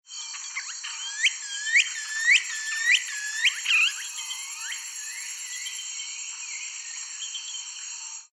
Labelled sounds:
Northern Barred Woodcreeper (Dendrocolaptes sanctithomae)
- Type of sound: song
- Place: La Selva biological station, Heredia, Costa Rica
- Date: 2010-03-14 05:35
- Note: (Background: Broad-billed Motmot)